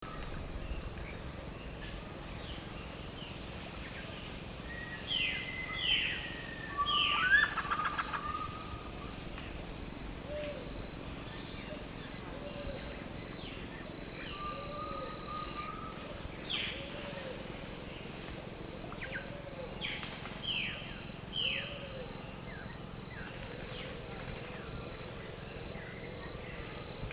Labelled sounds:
Rufous-headed Woodpecker (Celeus spectabilis)
- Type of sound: song
- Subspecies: exsul
- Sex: male
- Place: Puerto Maldonado, Tambopata, Madre de Dios, Peru
- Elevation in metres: 200
- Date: 2012-11-17 15:50
- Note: Whinnying, laughing, song of male. Female also present. In riverside bamboo